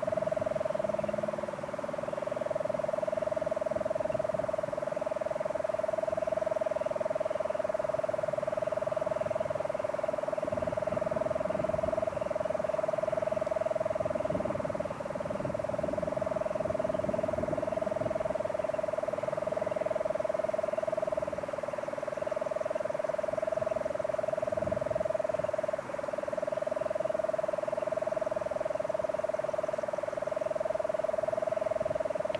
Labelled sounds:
Lesser Nighthawk (Chordeiles acutipennis)
- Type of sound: call